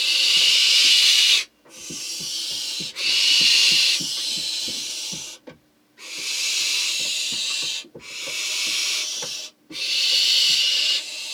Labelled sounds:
Western Barn Owl (Tyto alba)
- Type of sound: begging call